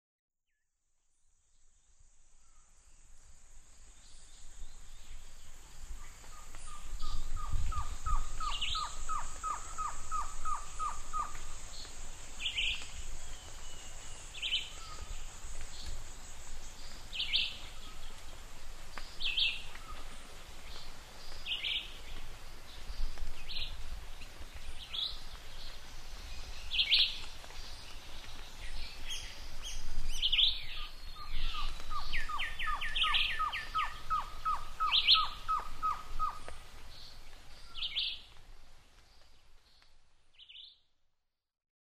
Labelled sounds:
Surucua Trogon (Trogon surrucura)
- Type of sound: song
- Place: APA Capivari Monos, São Paulo, SP, Brazil
- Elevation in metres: 700
- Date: 2010-01-08 07:00